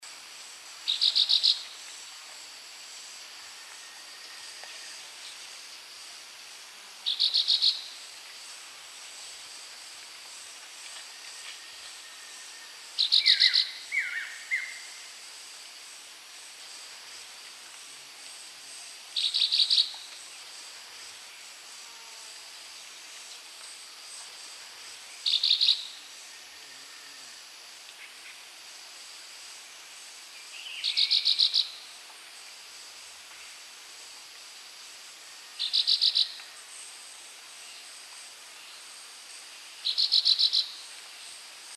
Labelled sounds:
Rufous-bellied Euphonia (Euphonia rufiventris)
- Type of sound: call
- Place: Parque Estadual Chandless, Santa Rosa do Purus, Acre, Brazil
- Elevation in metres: 220
- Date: 2008-08-08 16:00
- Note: DCB 631-9